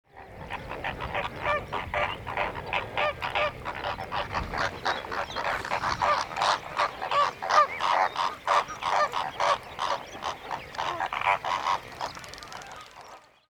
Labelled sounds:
Greater Flamingo (Phoenicopterus roseus)
- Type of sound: call
- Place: Lake Bogoria, Kenya
- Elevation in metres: 1000
- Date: 2018-11-03 09:00